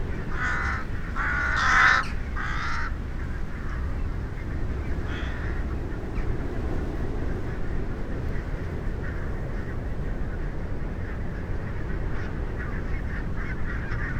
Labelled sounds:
Barnacle Goose (Branta leucopsis)